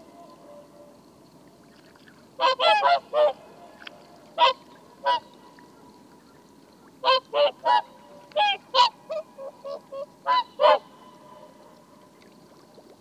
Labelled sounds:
Whooper Swan (Cygnus cygnus)
- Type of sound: alarm call